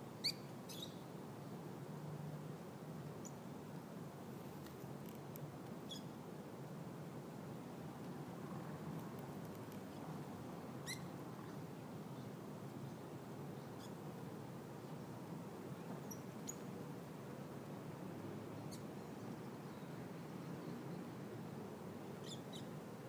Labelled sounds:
Rosy-faced Lovebird (Agapornis roseicollis)
- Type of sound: call